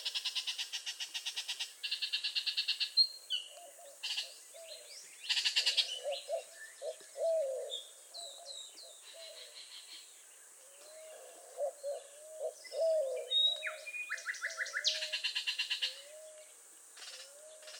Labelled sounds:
Streak-backed Oriole (Icterus pustulatus)